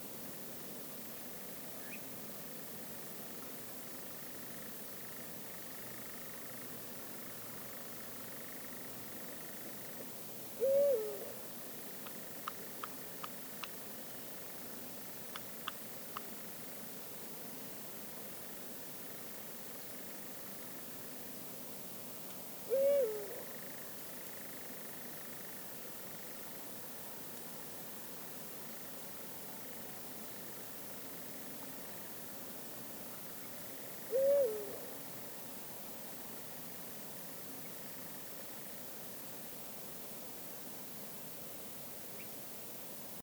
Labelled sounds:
Eurasian Eagle-Owl (Bubo bubo)
- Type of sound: song